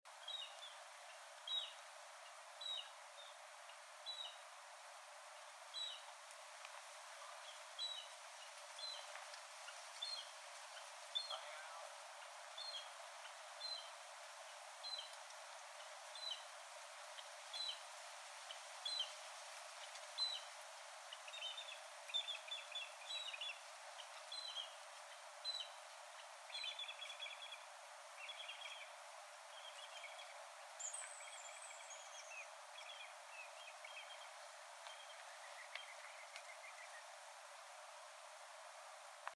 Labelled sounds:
Chilean Flicker (Colaptes pitius)
- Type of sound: call
- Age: adult
- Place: Parque Natural Quebrada de Macul (near Penalolen), Santiago, Región Metropolitana, Chile
- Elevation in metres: 900
- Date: 2019-09-19 15:00